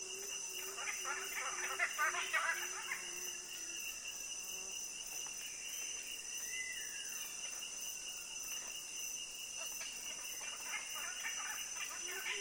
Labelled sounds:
Swamp Palm Bulbul (Thescelocichla leucopleura)
- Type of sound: song
- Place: Parc National de la Forêt de Taï, Ivory Coast
- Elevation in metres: 130
- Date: 2017-01-15 17:00